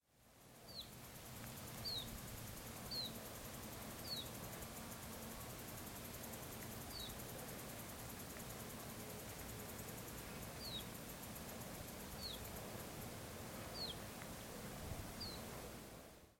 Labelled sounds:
Iberian Chiffchaff (Phylloscopus ibericus)
- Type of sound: call
- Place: Budens, Vila do Bispo Municipality, Faro District, Portugal
- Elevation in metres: 130
- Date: 2013-08-25 15:00
- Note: Migrant calling frequently. Same bird in XC150191